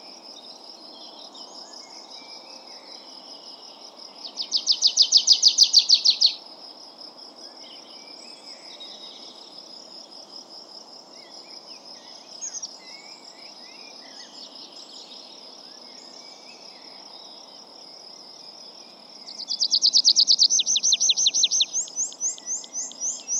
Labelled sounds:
Tree Pipit (Anthus trivialis)
- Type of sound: song